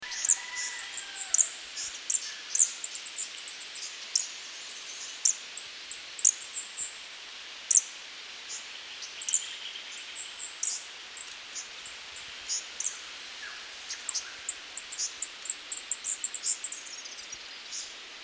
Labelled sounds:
Superb Fairywren (Malurus cyaneus)
- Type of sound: call
- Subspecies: cyaneus
- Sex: female
- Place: Port Arthur area, Tasman Council, Tasmania, Australia
- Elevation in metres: 50
- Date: 2014-11-02 12:44